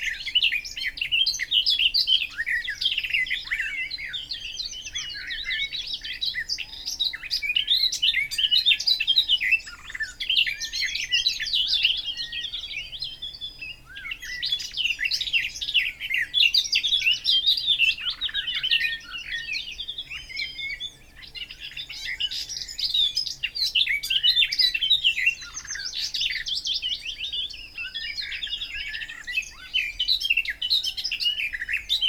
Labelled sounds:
Garden Warbler (Sylvia borin)
- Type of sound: song